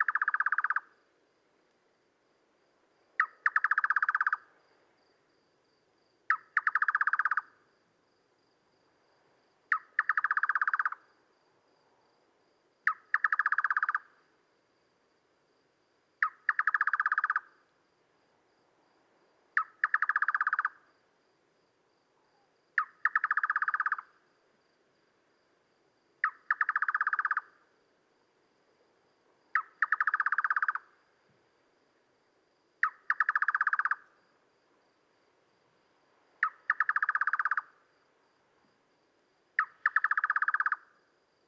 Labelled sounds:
Madagascar Nightjar (Caprimulgus madagascariensis)
- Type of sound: song